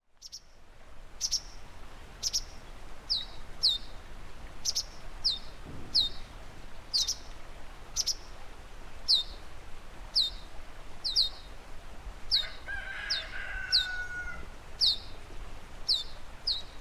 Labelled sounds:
White Wagtail (Motacilla alba)
- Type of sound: call
- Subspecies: personata
- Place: Ala Archa NP, Chuy Province, Kyrgyzstan
- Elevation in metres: 2500
- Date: 2022-07-11 14:00